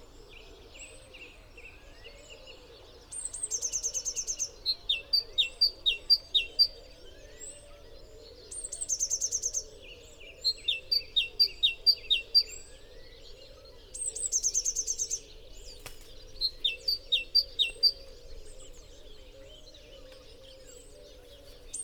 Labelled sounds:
Great Tit (Parus major)
- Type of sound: song